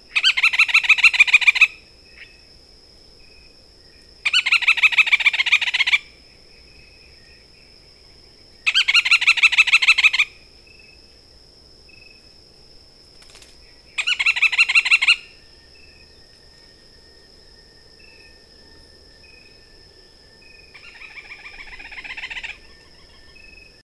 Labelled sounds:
White-eyed Foliage-gleaner (Automolus leucophthalmus)
- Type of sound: song